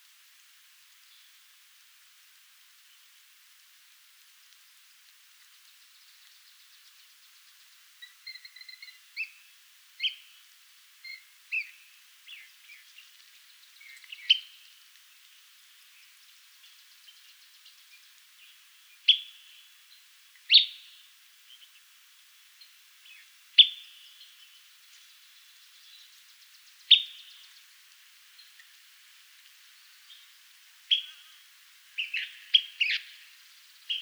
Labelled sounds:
Alder Flycatcher (Empidonax alnorum)
- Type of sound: call